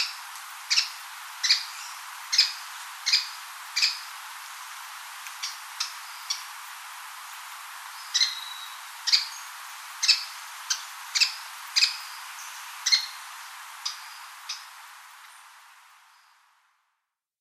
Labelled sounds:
Oustalet's Tyrannulet (Phylloscartes oustaleti)
- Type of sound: call